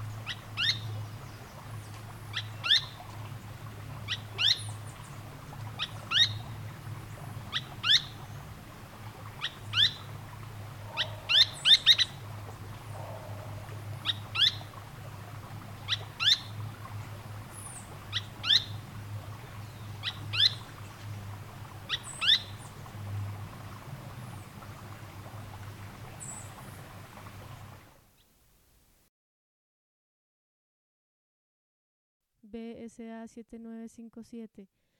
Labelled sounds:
Azara's Spinetail (Synallaxis azarae)